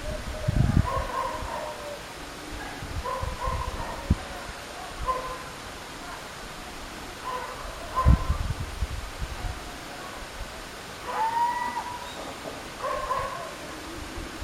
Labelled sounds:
Little Owl (Athene noctua)
- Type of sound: song